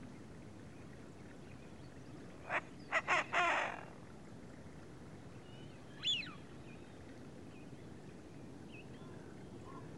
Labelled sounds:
Eurasian Wigeon (Mareca penelope)
- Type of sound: nocturnal flight call
- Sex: female, male
- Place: Ballyvoge, Cork, County Cork, Ireland
- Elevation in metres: 50
- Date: 2022-02-28 02:30